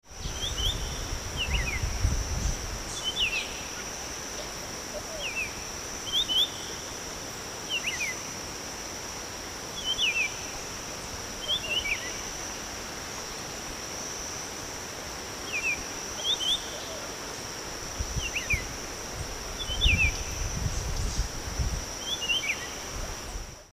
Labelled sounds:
Buff-throated Saltator (Saltator maximus)
- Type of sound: song
- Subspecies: maximus
- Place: piton de l'Armontabo, French Guiana
- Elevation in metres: 150
- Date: 2006-11-23 10:10
- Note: unusual song